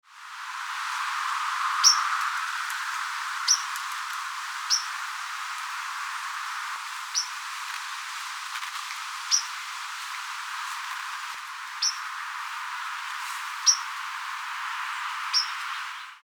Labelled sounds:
White-throated Sparrow (Zonotrichia albicollis)
- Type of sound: call
- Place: Saanichton, British Columbia, Canada
- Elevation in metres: 60
- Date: 2018-09-26 15:00